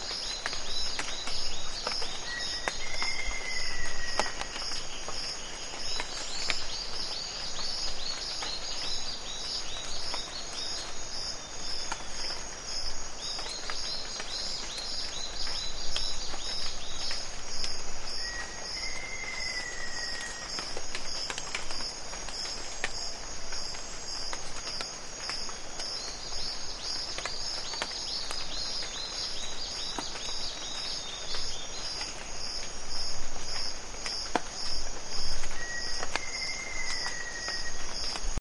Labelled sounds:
Black-faced Antthrush (Formicarius analis)
- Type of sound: song